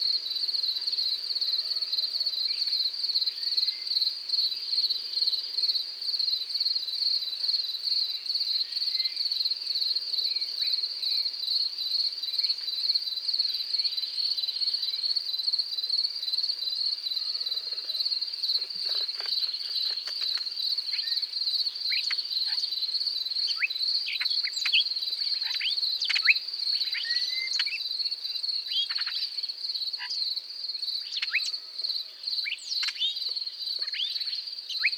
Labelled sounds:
Hooded Oriole (Icterus cucullatus)